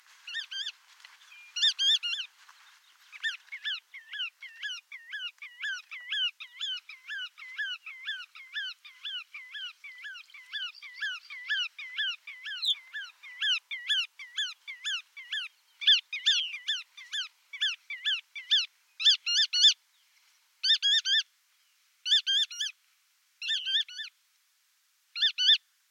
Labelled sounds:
Bar-tailed Godwit (Limosa lapponica)
- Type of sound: alarm call, call
- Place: Kautokeino, Finnmark, Norway
- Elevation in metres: 320
- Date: 2015-06-25 01:00
- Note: Male in breeding habitat calling at the recorder